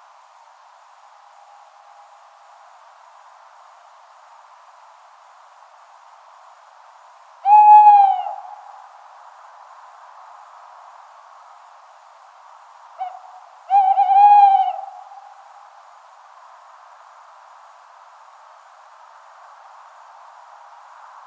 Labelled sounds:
Tawny Owl (Strix aluco)
- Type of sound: song